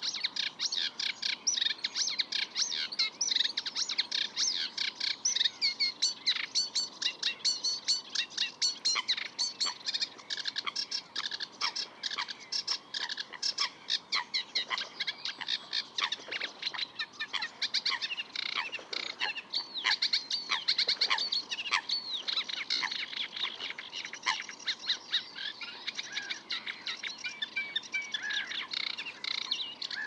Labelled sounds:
Eurasian Reed Warbler (Acrocephalus scirpaceus)
- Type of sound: song